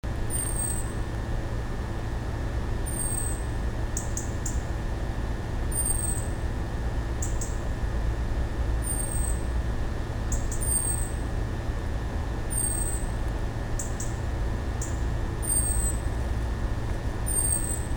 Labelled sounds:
European Robin (Erithacus rubecula)
- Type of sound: alarm call, call
- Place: Biryulevo Vostochnoye (near Moskva), Moskva, Moscow, Russian Federation
- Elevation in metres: 190
- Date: 2018-07-13 11:00